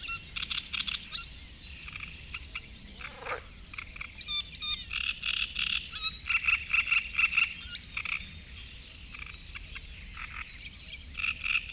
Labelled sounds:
Marsh Frog (Pelophylax ridibundus)
- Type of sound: advertisement call